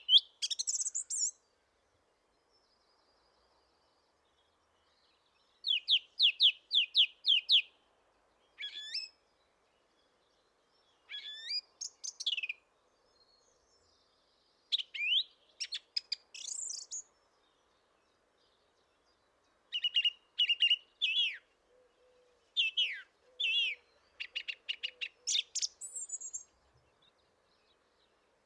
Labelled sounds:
Song Thrush (Turdus philomelos)